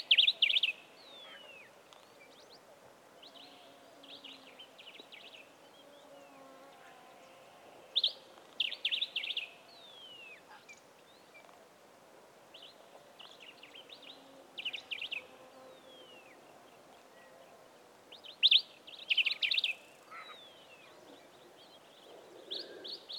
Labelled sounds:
Sombre Greenbul (Andropadus importunus)
- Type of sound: song